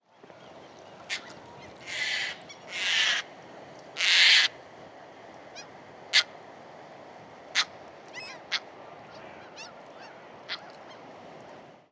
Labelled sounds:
Caspian Tern (Hydroprogne caspia)
- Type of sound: alarm call
- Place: Lövöbådan, Västerbottens län, Sweden
- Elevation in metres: 0
- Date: 2019-05-10 07:00